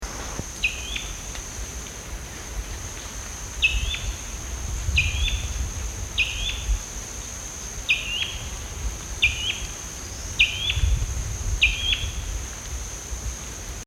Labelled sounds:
Rusty-backed Antwren (Formicivora rufa)
- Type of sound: call
- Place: Sapê-do-norte, São Mateus, ES, Brazil
- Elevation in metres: 65
- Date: 2008-08-06 7:48